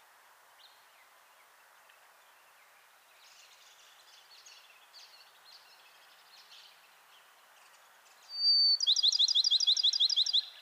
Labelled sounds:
Bachman's Sparrow (Peucaea aestivalis)
- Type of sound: song